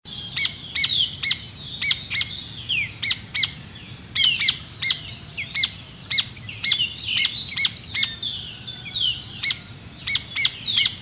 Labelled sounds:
Rufous Hornero (Furnarius rufus)
- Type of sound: alarm call
- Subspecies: paraguayae
- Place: Salta: Vaqueros, 12 km N Salta, Argentina
- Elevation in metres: 1290
- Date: 2017-01-31 06:36
- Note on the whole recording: Garden. Typical morning and evening alarm call